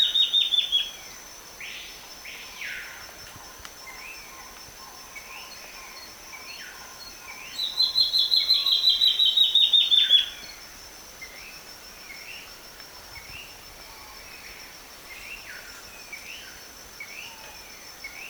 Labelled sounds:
Black-faced Antbird (Myrmoborus myotherinus)
- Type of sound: song